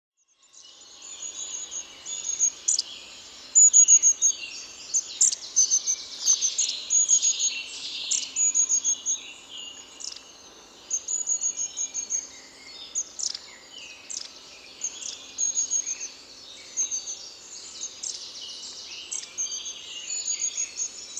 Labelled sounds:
Long-tailed Tit (Aegithalos caudatus)
- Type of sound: call
- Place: Bornem, Antwerpen, Vlaanderen, Belgium
- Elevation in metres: 0
- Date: 2020-05-26 09:00